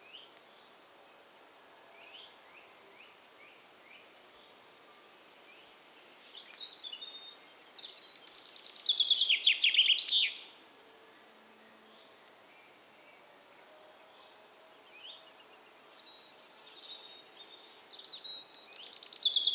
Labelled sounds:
Common Chaffinch (Fringilla coelebs)
- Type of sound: song